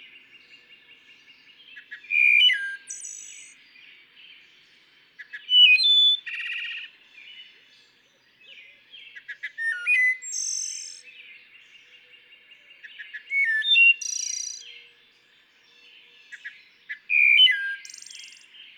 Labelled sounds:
Wood Thrush (Hylocichla mustelina)
- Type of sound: dawn song